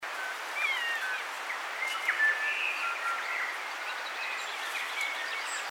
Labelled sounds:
Kea (Nestor notabilis)
- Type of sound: flight call
- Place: Trail to Monro Beach, New Zealand
- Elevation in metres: 30
- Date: 2014-11-20 11:30
- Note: Natural flight call from bird high over native podocarp forest